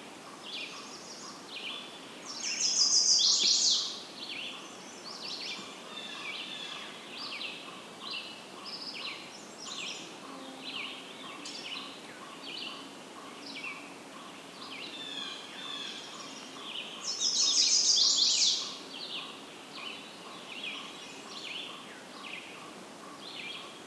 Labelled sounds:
Chestnut-sided Warbler (Setophaga pensylvanica)
- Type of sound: song